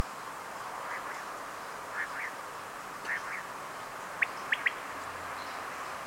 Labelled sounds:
Common Quail (Coturnix coturnix)
- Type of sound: flight call
- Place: Maarn, Utrechtse Heuvelrug, Utrecht, Netherlands
- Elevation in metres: 10
- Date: 2018-06-09 02:30
- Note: recorder runs all night to records calls of passing migrants